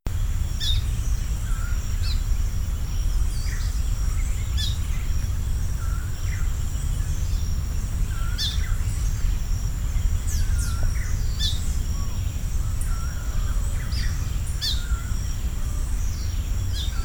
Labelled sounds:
Blue Dacnis (Dacnis cayana)
- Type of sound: song
- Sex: female
- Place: Finca Bayano (La Jagua Marsh), Panama
- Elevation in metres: 0
- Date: 2017-06-12 06:17
- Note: Two females were foraging and calling (e.g., 0:00, 0:02, 0:04, 0:08). Recording was normalized to -9B